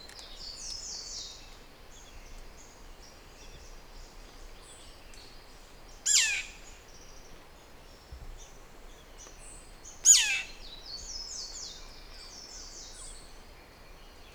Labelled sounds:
Black-throated Grosbeak (Saltator fuliginosus)
- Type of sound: call